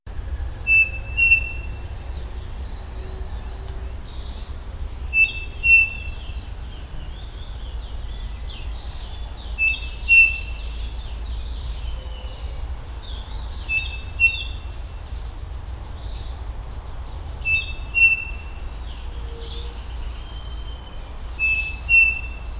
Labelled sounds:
Striped Cuckoo (Tapera naevia)
- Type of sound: song
- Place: San Francisco Nature Reserve, Torti, Panama
- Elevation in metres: 320
- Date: 2017-06-06 07:05
- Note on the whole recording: Recording was normalized to -3dB